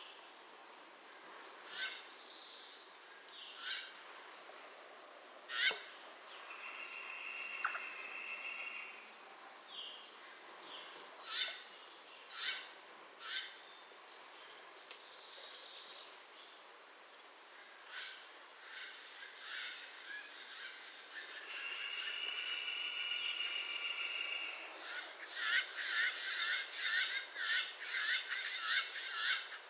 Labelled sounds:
Steller's Jay (Cyanocitta stelleri)
- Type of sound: call